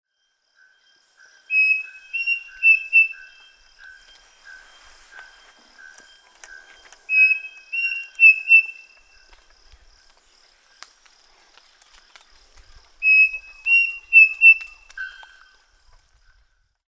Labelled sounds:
Pavonine Cuckoo (Dromococcyx pavoninus)
- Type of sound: song
- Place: Iporanga, São Paulo, Brazil
- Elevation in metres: 160
- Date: 2020-10-05 08:30